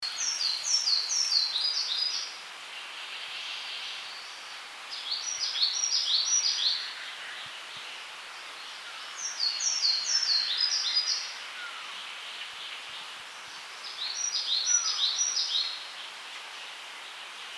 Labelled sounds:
Yellow-throated Woodland Warbler (Phylloscopus ruficapilla)
- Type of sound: song
- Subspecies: ochrogularis
- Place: Vicongwa Camp area, Udzungwa NP, Iringa Region, Tanzania
- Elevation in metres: 1360
- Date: 2017-10-07 05:37